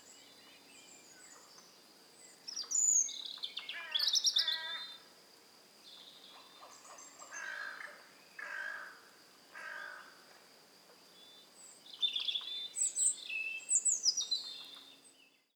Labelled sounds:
European Robin (Erithacus rubecula)
- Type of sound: song